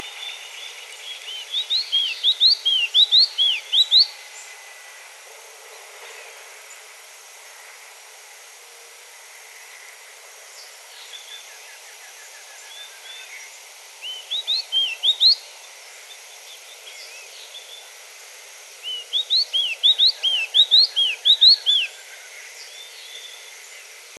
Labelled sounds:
Masked Gnatcatcher (Polioptila dumicola)
- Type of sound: song
- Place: ribeirão chiqueirão, Rosário Oeste, Mato Grosso, Brazil
- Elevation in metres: 220
- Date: 2013-07-01 08:30